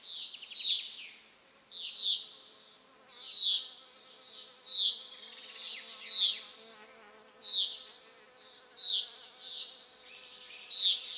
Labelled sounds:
Common Chaffinch (Fringilla coelebs)
- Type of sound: call